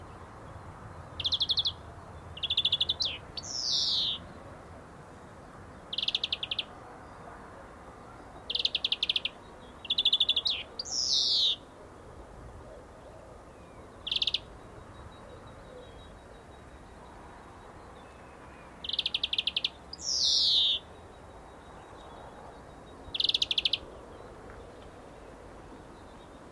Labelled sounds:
European Greenfinch (Chloris chloris)
- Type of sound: call, song
- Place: Porth Hellick, St Mary's, Isles of Scilly, England, United Kingdom
- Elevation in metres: 2
- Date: 2013-03-14 12:35